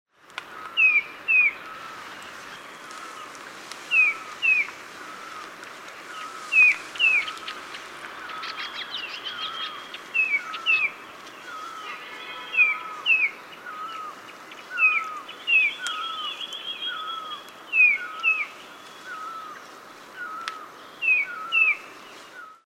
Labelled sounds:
Grey-winged Blackbird (Turdus boulboul)
- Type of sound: call
- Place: Chopta, Kedarnath NP, Uttarakhand, India
- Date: 2019-04-18 15:30
- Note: Calls of a male bird